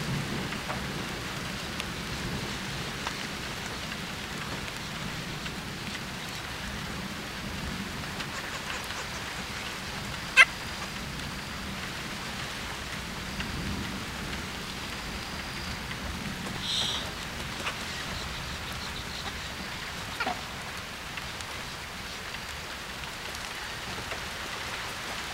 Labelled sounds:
Black Skimmer (Rynchops niger)
- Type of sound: call